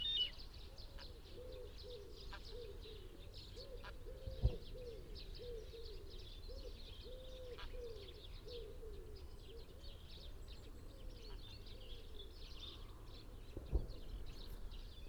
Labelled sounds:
Greylag Goose (Anser anser)
- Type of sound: call, flight call
- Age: adult
- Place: Ryedale District, Haverdale, North Yorkshire, England, United Kingdom
- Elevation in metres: 100
- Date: 2021-04-04 07:33
- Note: Greylag goose call ... dpa 4060s in parabolic to MixPre3 ... not edited ... background noise